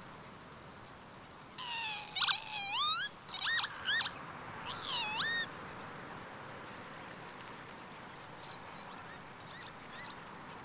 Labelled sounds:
Northern Lapwing (Vanellus vanellus)
- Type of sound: nocturnal flight call